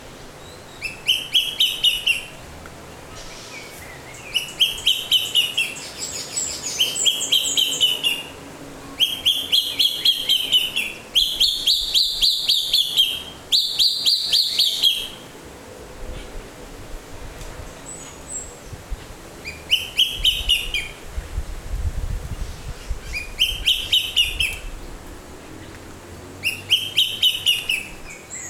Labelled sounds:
Philippine Hawk-Cuckoo (Hierococcyx pectoralis)
- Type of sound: song
- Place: Bilar, Bohol, Central Visayas, Philippines
- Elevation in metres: 280
- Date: 2014-03-17 13:00
- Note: In the hotel garden at Butterfly Garden